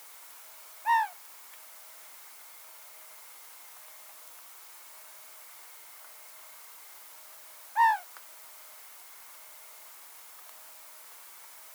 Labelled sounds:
Long-whiskered Owlet (Xenoglaux loweryi)
- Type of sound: song